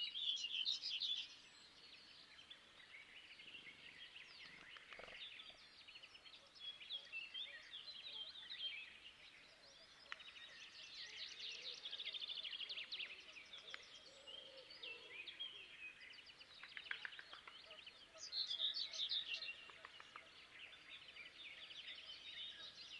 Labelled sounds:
Common Whitethroat (Curruca communis)